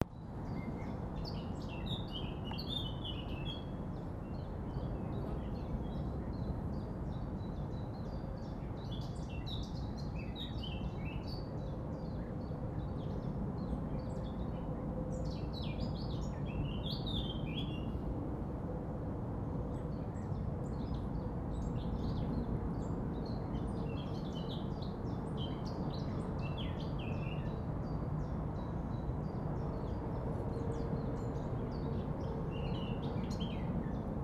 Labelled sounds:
Eurasian Blackcap (Sylvia atricapilla)
- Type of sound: song
- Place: Mykolaiv, Mykolaivs'kyi district, Lviv Oblast, Ukraine
- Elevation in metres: 340
- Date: 2023-07-05 12:00